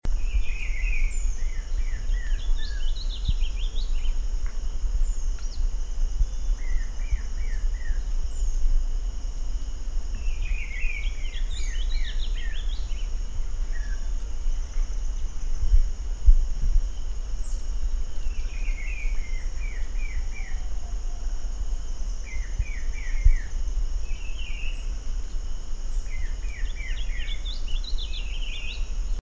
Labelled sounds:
Southern Yellowthroat (Geothlypis velata)
- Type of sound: song
- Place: Marliéria, Marliéria, Minas Gerais, Brazil
- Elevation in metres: 550
- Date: 2015-09-07 09:00